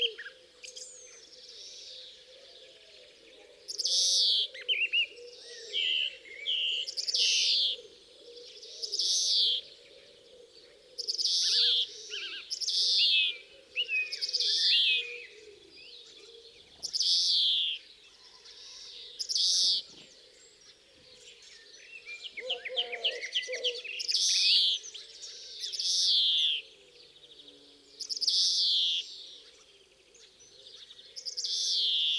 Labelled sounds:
European Greenfinch (Chloris chloris)
- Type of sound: call, song
- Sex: male
- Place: Ryedale District (near Helperthorpe), North Yorkshire, England, United Kingdom
- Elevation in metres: 80
- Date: 2012-05-12 08:35
- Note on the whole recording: Greenfinch soundscape ... open mics ... not filtered